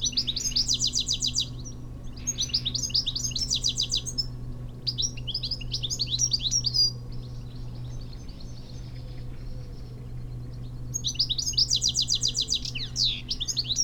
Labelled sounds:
European Goldfinch (Carduelis carduelis)